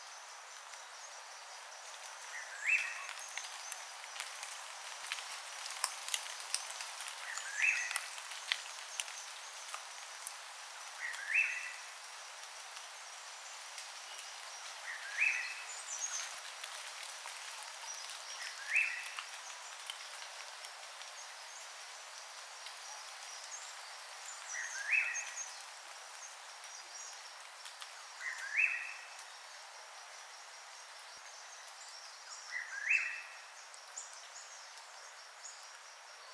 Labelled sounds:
Silver-eared Laughingthrush (Trochalopteron melanostigma)
- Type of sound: subsong